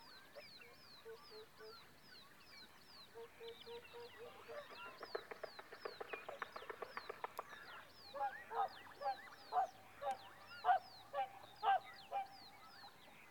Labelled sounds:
Whooper Swan (Cygnus cygnus)
- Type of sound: call
- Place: Asköviken, Västerås, Sweden
- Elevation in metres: 10
- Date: 2016-05-08 04:41
- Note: Calls from a small group of swans in a pool in the wetland